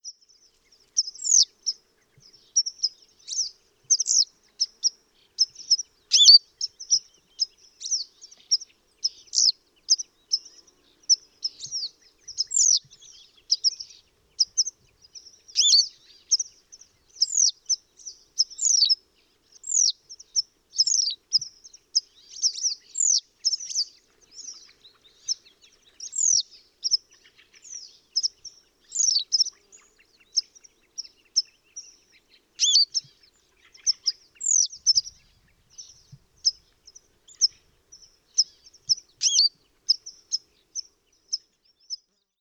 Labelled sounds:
Western Yellow Wagtail (Motacilla flava)
- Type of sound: alarm call, call
- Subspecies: thunbergi
- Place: Särvvålen, Storsjö, Härjedalen, Sweden
- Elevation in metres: 900
- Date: 2020-07-17 05:29
- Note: Recorded: General observations: Small birches grow close to a lake on an alpine moor. Grey-headed wagtail calls from one of the birches Recording remarks: According to the NatureGuides (2020) the rssli is the most common call of the the Grey-headed wagtail, M. f. thunbergi, as opposed to psie, which is how the most common call of the Blue-headed wagtail, M. f. flava, is rendered . According to Svensson et al (2009) the alarm call i similar to the notes building up the song. Other distinguishable species: Sound classification and rendering: NatureGuides, 2020, Birds of Western Palearctic, AppStore; Svensson, Mullarney and Zetterström, 2009, Collins Bird Guide, Second Edition, HarperCollinsPublishers Recording equipment: Dodotronic Hi-sound Stereo AOL Parabolic Microphone, ,Olympus LS-P4 recorder